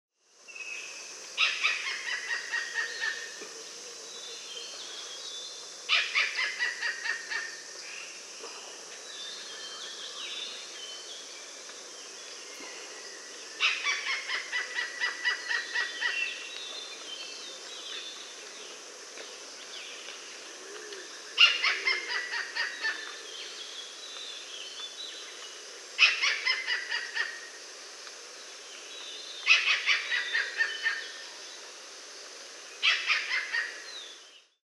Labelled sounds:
Stork-billed Kingfisher (Pelargopsis capensis)
- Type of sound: call
- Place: Kalatang, South Andaman County, Andaman and Nicobar Islands, India
- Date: 2017-04-24 7:30